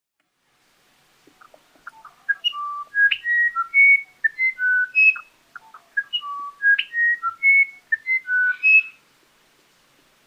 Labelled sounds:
Musician Wren (Cyphorhinus arada)
- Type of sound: song
- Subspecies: salvini
- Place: Wildsumaco, 5km NW Guagua Sumaco, Napo, Ecuador
- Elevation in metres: 1450
- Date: 2011-01-30 8:00